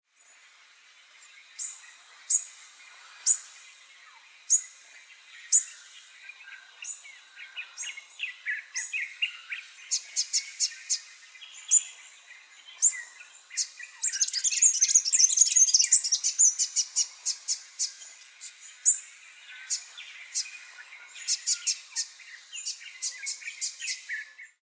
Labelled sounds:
Regal Sunbird (Cinnyris regius)
- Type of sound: call, song
- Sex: male
- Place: Mubwindi trail, Ruhija, Bwindi Impenetrable Forest, Uganda
- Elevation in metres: 2200
- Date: 2015-02-27 08:02